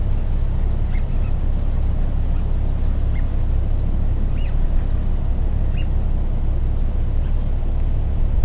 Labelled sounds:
Eurasian Wigeon (Mareca penelope)
- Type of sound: call, flight call, nocturnal flight call
- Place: La Boette (near Loire-Authion), Maine-et-Loire, Pays de la Loire, France
- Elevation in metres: 20
- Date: 2024-01-22 20:55
- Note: I don't know